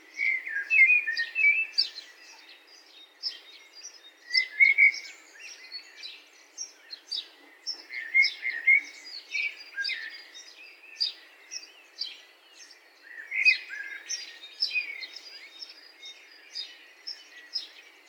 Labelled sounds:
House Sparrow (Passer domesticus)